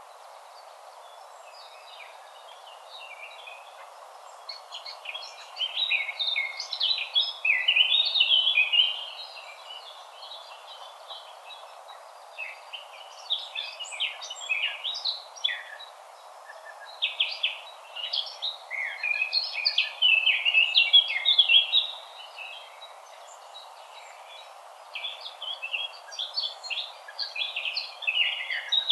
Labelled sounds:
Eurasian Blackcap (Sylvia atricapilla)
- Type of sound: song